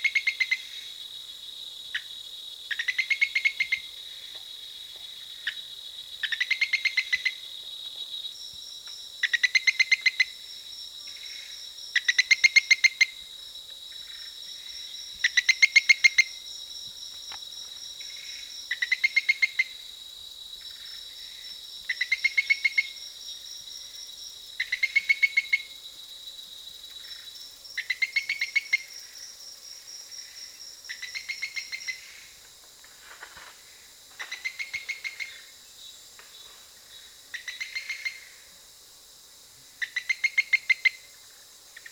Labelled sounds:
White-eyed Tody-Tyrant (Hemitriccus zosterops)
- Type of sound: call?